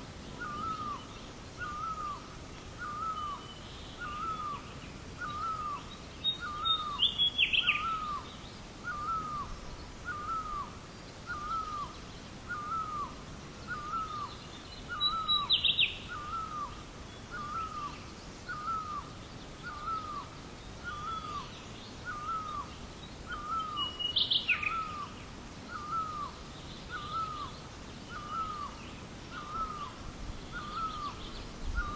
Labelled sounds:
Grey-bellied Tesia (Tesia cyaniventer)
- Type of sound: song